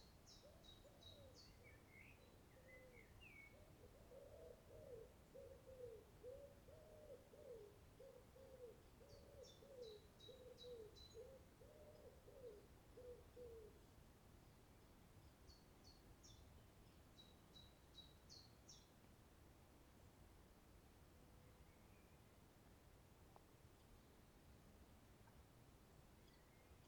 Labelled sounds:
Common Chiffchaff (Phylloscopus collybita)